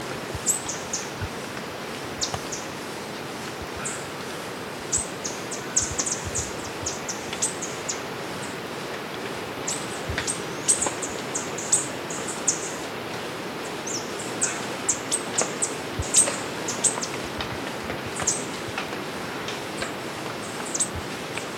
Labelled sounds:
Black-headed Tanager (Stilpnia cyanoptera)
- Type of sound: call
- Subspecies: whitelyi
- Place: Upper escalera, Bolivar, Venezuela
- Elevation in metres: 1000
- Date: 2002-08-01 11:00
- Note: ID certainty 100%. (Archiv. tape 157 side B track 19 seq. A)